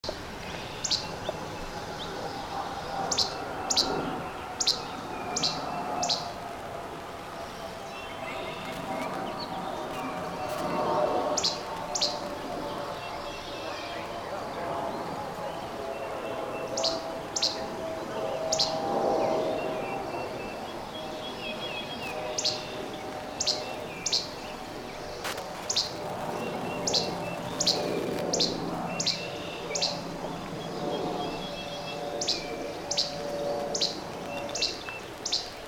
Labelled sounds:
Least Flycatcher (Empidonax minimus)
- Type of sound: song
- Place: Bigelow Hollow State Park, Breakneck Pond area, Union, CT, United States
- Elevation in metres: 200
- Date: 2017-05-27 11:30
- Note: 20m up in large white pine in clearing beside lake